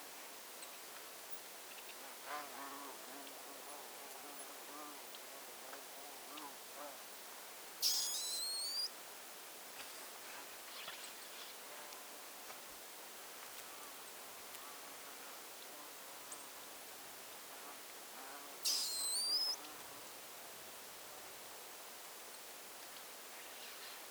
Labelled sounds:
Crag Chilia (Ochetorhynchus melanurus)
- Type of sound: call